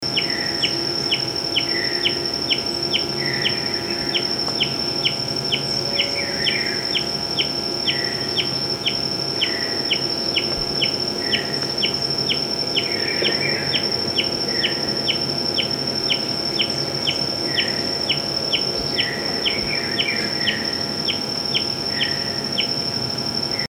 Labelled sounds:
Guianan Tyrannulet (Zimmerius acer)
- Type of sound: call
- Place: Parauapebas, Para, Brazil
- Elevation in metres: 440
- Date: 2019-04-25 08:00